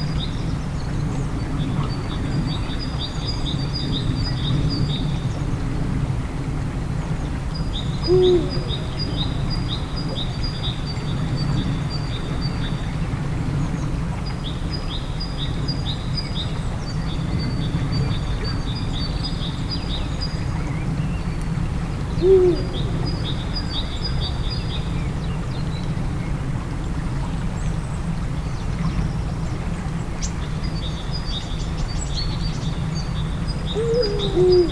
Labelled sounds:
Eurasian Eagle-Owl (Bubo bubo)
- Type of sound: song